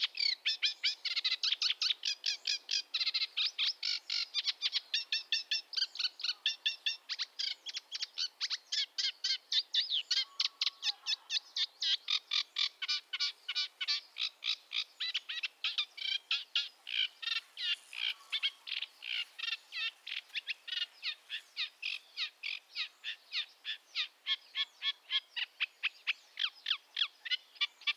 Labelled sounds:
Eurasian Reed Warbler (Acrocephalus scirpaceus)
- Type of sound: song